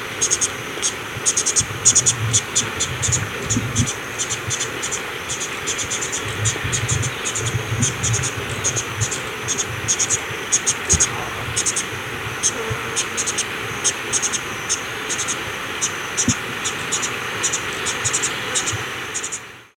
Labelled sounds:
Long-tailed Sylph (Aglaiocercus kingii)
- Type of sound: call